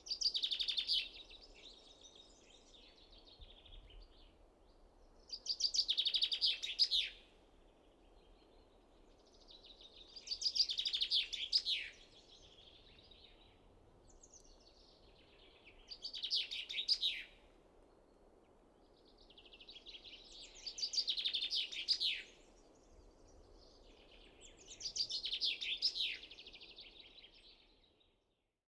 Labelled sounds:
Common Chaffinch (Fringilla coelebs)
- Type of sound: song